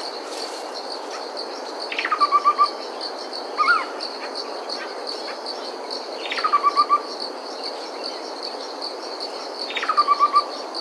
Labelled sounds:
Slender-billed Scimitar Babbler (Pomatorhinus superciliaris)
- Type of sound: song